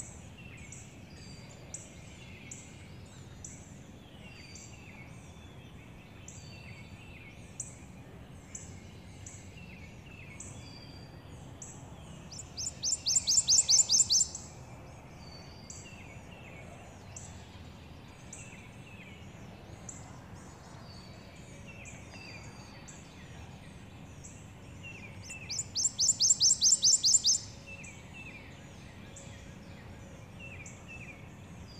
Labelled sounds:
Prothonotary Warbler (Protonotaria citrea)
- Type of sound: song